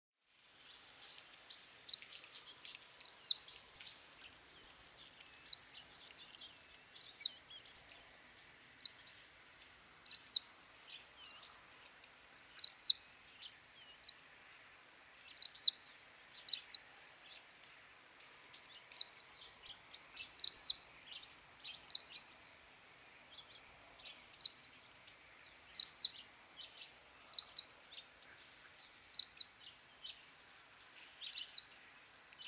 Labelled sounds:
Black Phoebe (Sayornis nigricans)
- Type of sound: song
- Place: Tijuana River Valley, Sunset Park, San Diego, California, United States
- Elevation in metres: 10
- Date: 2018-11-12 07:31